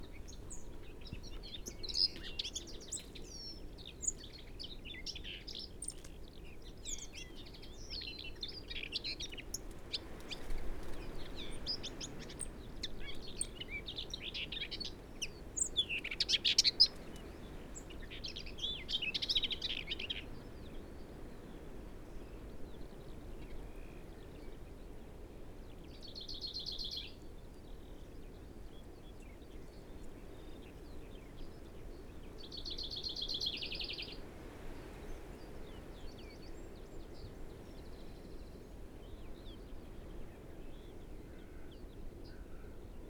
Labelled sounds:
Common Whitethroat (Curruca communis)
- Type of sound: song
- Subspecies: communis
- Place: Ryedale District (near Helperthorpe), North Yorkshire, England, United Kingdom
- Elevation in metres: 80
- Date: 2021-06-05 05:52